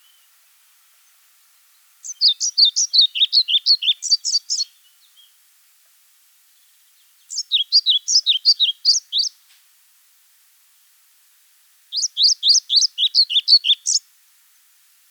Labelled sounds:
European Pied Flycatcher (Ficedula hypoleuca)
- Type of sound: song